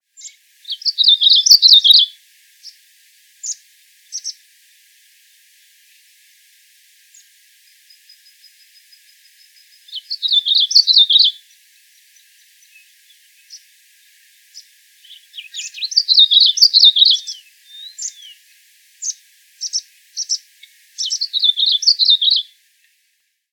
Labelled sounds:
Yellow-bellied Eremomela (Eremomela icteropygialis)
- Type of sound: song
- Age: adult
- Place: City of Matlosana (near Klerksdorp), Southern DC, North West, South Africa
- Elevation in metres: 1400
- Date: 2021-01-21 16:30
- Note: Calling from thick bush against hillside